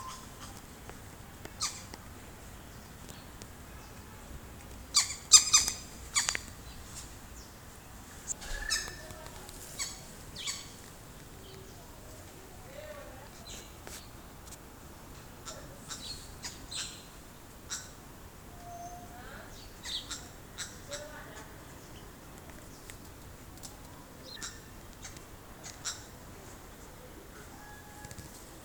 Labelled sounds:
Green Wood Hoopoe (Phoeniculus purpureus)
- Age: adult
- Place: Gwarimpa, Abuja Municipal Area Council, Federal Capital Territory, Nigeria
- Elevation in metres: 480
- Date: 2021-07-24 17:00